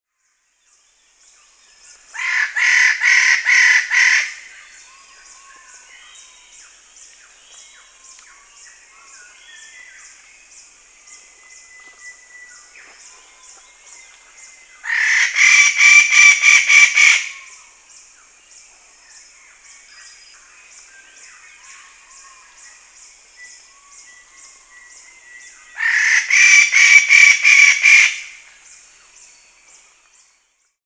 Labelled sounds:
Standardwing (Semioptera wallacii)
- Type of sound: song
- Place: Halmahera, Indonesia
- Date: 2006-10-05